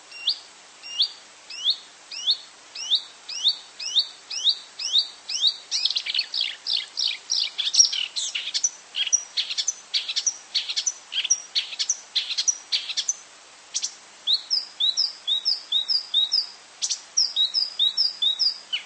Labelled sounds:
Marsh Warbler (Acrocephalus palustris)
- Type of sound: song